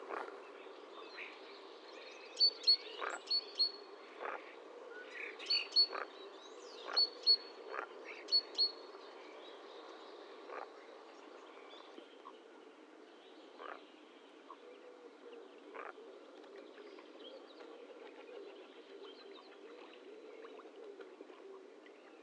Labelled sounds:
Common Merganser (Mergus merganser)
- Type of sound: call, song
- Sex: female, male
- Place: Sobibór, włodawski, lubelskie, Poland
- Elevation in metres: 170
- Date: 2019-03-17 09:00